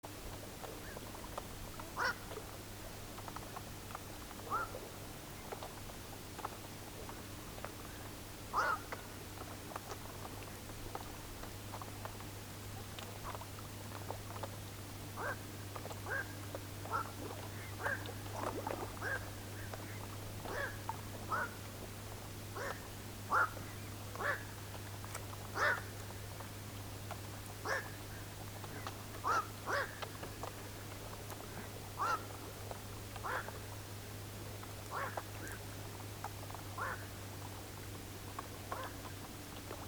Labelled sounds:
Black-crowned Night Heron (Nycticorax nycticorax)
- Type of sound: nocturnal flight call
- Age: adult
- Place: Tonya Avangardnaya, Kamyzyaksky District, Astrakhan Oblast, Russian Federation
- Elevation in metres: -30
- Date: 2023-09-08 19:30